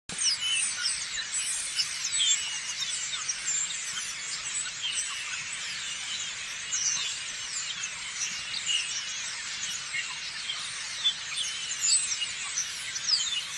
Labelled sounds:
Common Starling (Sturnus vulgaris)
- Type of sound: call, song
- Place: Oder-Spree (near Storkow (Mark)), Brandenburg, Germany
- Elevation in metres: 40
- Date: 2019-04-08 05:38
- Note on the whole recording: place to sleep